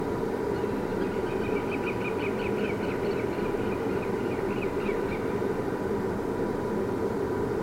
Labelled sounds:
Great Spotted Cuckoo (Clamator glandarius)
- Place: Grabels, Hérault, Occitanie, France
- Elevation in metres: 100
- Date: 2021-03-17 02:30
- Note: On dirait du pic, mais en enregistrement nocturne et du fait qu'il n'y a absolument aucun pic à plus d'un kilomètre de chez moi, je ne vois pas ce que ça pourrait être